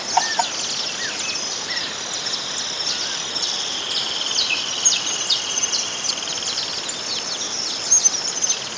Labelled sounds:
Rufous-sided Crake (Laterallus melanophaius)
- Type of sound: song
- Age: adult
- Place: Firminópolis, Goiás, Brazil
- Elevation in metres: 600
- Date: 2022-03-18 6:00